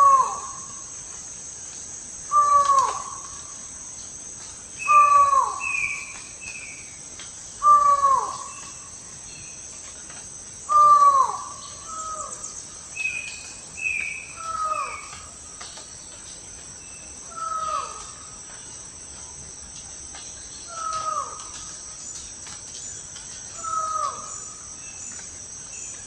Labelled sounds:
Collared Forest Falcon (Micrastur semitorquatus)
- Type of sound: song